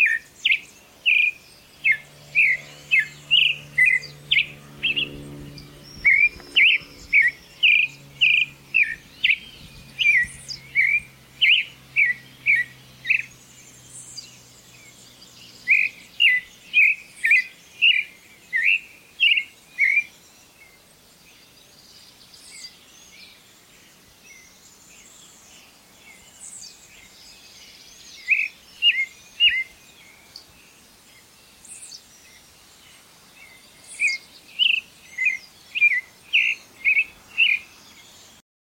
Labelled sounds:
Creamy-bellied Thrush (Turdus amaurochalinus)
- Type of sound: song